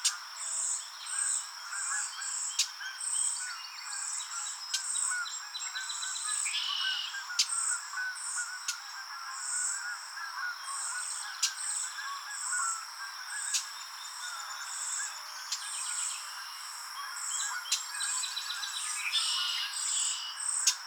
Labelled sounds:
Cedar Waxwing (Bombycilla cedrorum)
- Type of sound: begging call